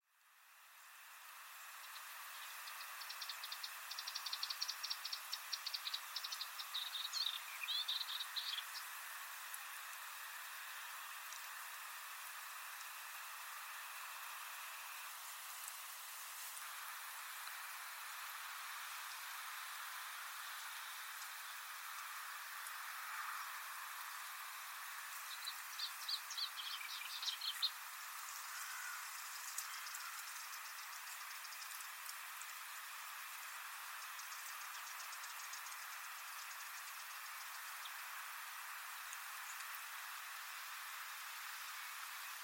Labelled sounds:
Melodious Warbler (Hippolais polyglotta)
- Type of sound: imitation, song, sylvia curruca, mimicry/imitation
- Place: Litoral de Moledo (near Vila Praia de Âncora), Caminha, Viana do Castelo, Portugal
- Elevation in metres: 10
- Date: 2021-06-11 19:16